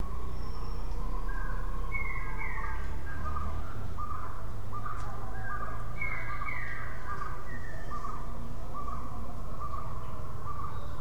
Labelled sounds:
Palani Laughingthrush (Montecincla fairbanki)
- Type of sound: song
- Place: Kodaikanal, Dindigul, Tamil Nadu, India
- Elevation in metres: 2100
- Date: 2018-12-08 06:10